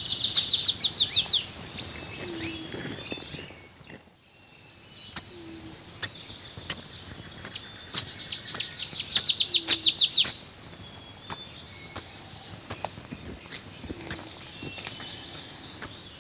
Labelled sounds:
Piura Hemispingus (Sphenopsis piurae)
- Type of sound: dawn song